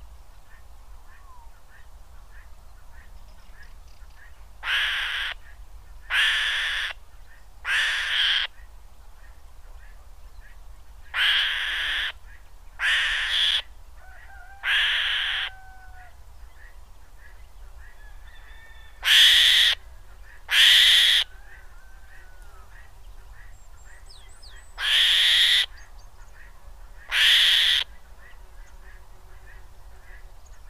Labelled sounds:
Black-winged Kite (Elanus caeruleus)